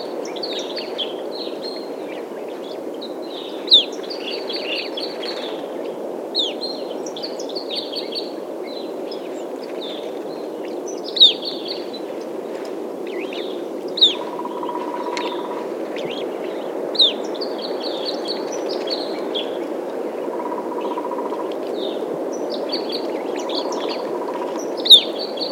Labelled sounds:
Evening Grosbeak (Hesperiphona vespertina)